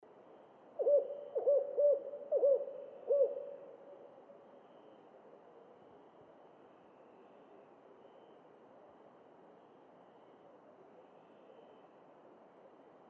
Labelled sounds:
Fulvous Owl (Strix fulvescens)
- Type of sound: song
- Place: Campamento El Triunfo, Chiapas, Mexico
- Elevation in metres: 1900
- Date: 2015-03-23 21:03
- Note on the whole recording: probably one of the same territories as recorded last night